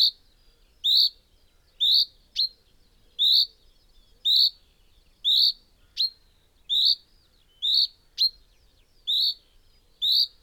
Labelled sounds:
Common Chaffinch (Fringilla coelebs)
- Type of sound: call